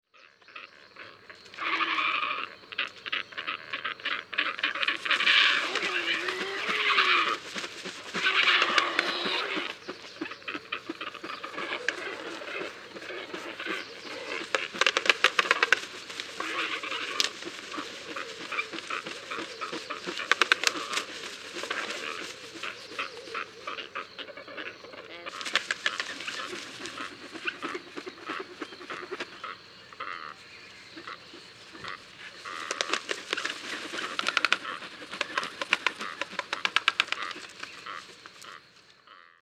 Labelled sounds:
Yellow-billed Stork (Mycteria ibis)
- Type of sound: call
- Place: Baringo, Kenya
- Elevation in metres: 1000
- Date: 1997-02-20 17:30
- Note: Calls at the colonie